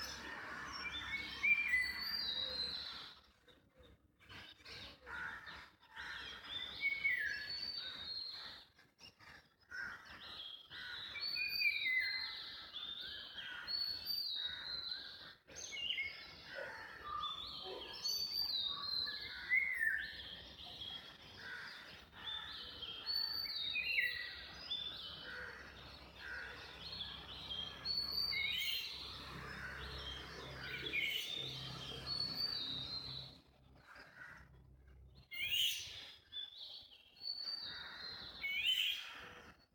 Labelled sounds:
Indian Golden Oriole (Oriolus kundoo)
- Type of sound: call